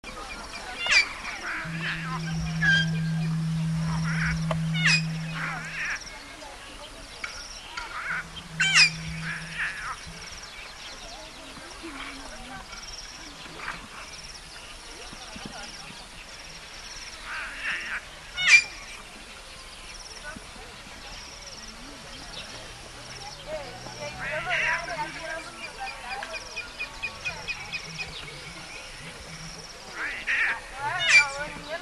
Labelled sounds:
Splendid Starling (Lamprotornis splendidus)
- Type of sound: song
- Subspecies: splendidus
- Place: northwest of Lk Mburo NP, Uganda
- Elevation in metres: 1340
- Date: 2015-09-11 16:32